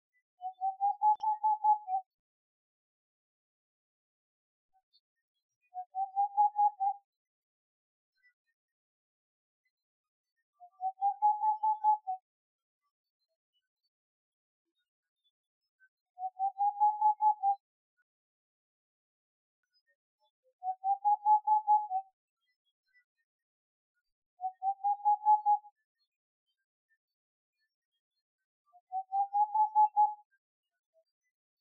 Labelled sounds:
Boreal Owl (Aegolius funereus)
- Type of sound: song